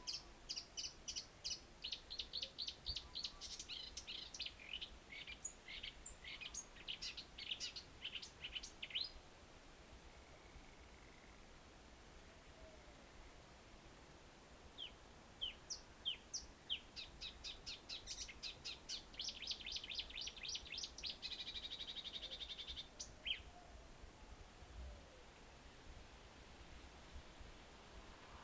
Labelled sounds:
Marsh Warbler (Acrocephalus palustris)
- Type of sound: song